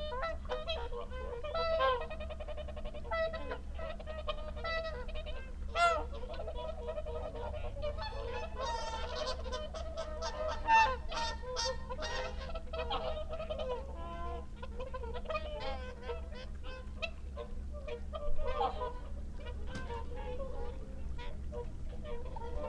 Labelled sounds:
Whooper Swan (Cygnus cygnus)